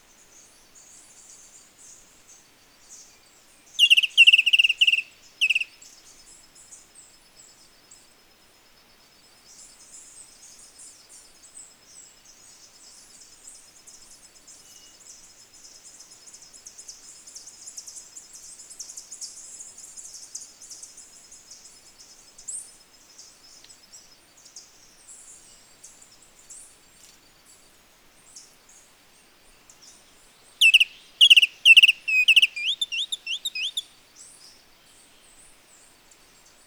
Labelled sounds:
Black-and-white Becard (Pachyramphus albogriseus)
- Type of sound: song
- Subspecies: salvini
- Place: La Guatemala, along the Rio Zuñag, Tungurahua, Ecuador
- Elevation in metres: 1300
- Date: 2011-09-11 10:00